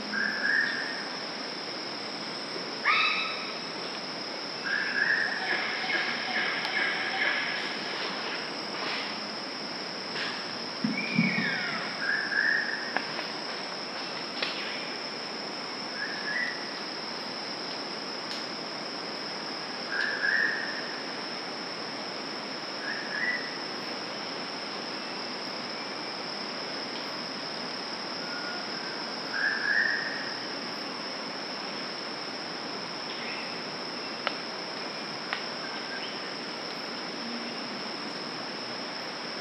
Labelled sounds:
Grey Crow (Corvus tristis)